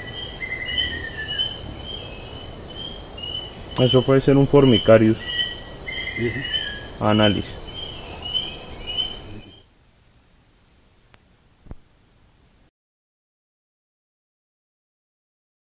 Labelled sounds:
Black-faced Antthrush (Formicarius analis)
- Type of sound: song